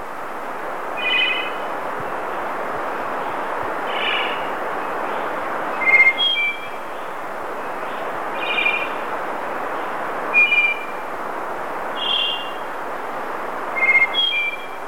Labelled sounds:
Speckled Nightingale-Thrush (Catharus maculatus)
- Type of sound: song